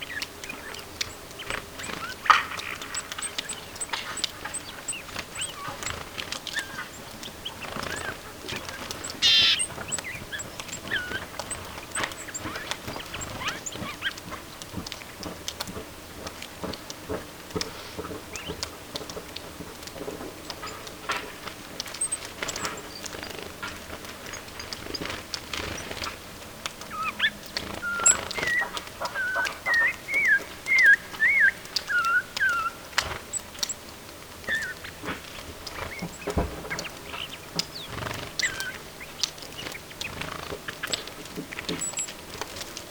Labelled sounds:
Siberian Jay (Perisoreus infaustus)